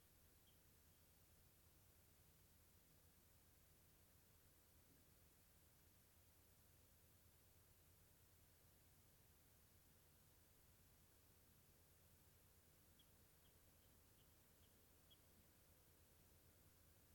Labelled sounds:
Water Rail (Rallus aquaticus)
- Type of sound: nocturnal flight call
- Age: adult
- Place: Kinloch, Isle of Rum, Scotland, United Kingdom
- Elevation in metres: 10
- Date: 2021-03-19 22:16